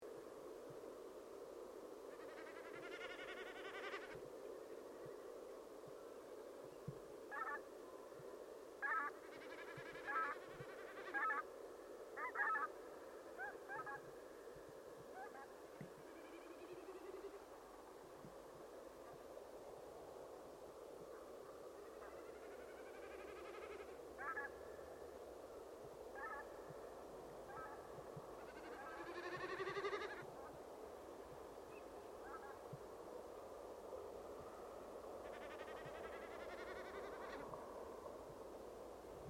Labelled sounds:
Common Snipe (Gallinago gallinago)
- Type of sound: drumming
- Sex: male
- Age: adult
- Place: Great Britain (near Dulnain Bridge), Highland Council, Scotland, United Kingdom
- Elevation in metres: 220
- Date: 2020-03-27 19:00
- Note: Two Common Snipe drumming in flight over a wet field breeding area